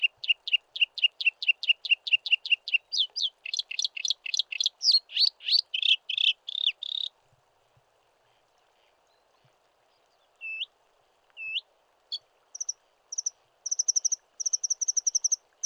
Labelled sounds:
Bluethroat (Luscinia svecica)
- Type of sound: song
- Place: Kvarkush Mountain, Russian Federation
- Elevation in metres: 900
- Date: 2018-07-06 01:30